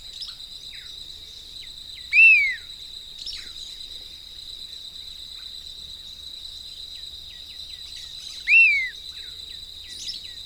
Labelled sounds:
Large Elaenia (Elaenia spectabilis)
- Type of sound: call
- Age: adult
- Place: Poções, State of Bahia, Brazil
- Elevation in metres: 950
- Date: 2022-12-20 6:12